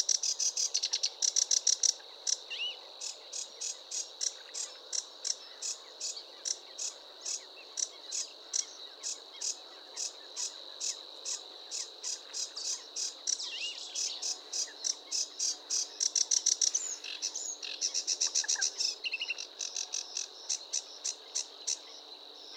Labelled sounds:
Sedge Warbler (Acrocephalus schoenobaenus)